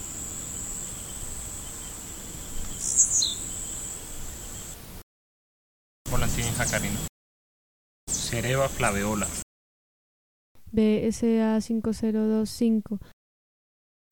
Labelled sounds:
Blue-black Grassquit (Volatinia jacarina)